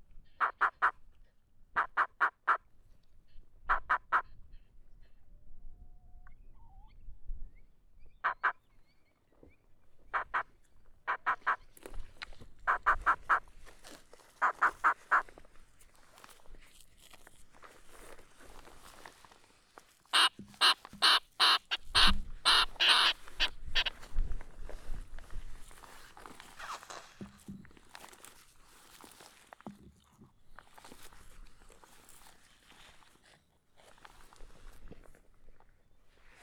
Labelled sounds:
Wilson's Storm Petrel (Oceanites oceanicus)
- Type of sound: song at night during breeding season. Individual singing under a rock. At least